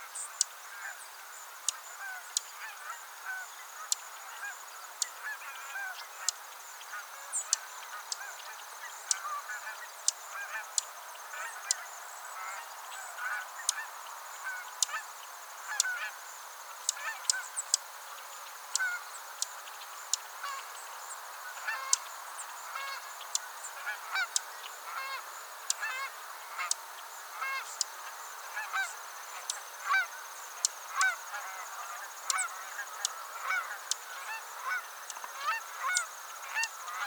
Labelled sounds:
LeConte's Sparrow (Ammospiza leconteii)
- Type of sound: call